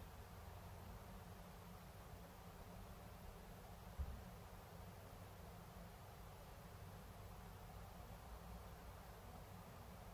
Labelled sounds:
Tawny Owl (Strix aluco)
- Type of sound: song